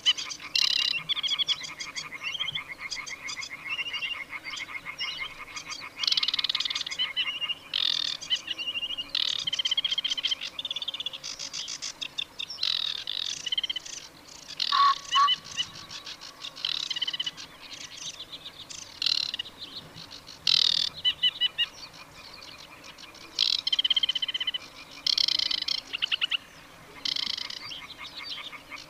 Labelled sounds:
Aquatic Warbler (Acrocephalus paludicola)
- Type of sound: song